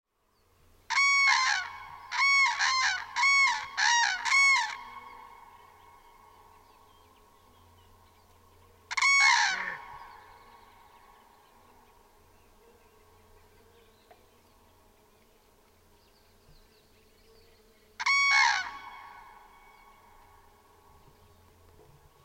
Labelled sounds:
Common Crane (Grus grus)
- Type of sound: call
- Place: Magön, Tierp, Uppsala län, Sweden
- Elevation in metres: 20
- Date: 2015-06-26 23:45